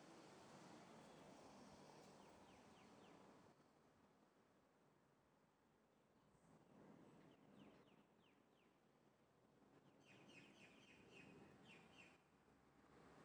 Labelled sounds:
Common Myna (Acridotheres tristis)
- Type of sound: song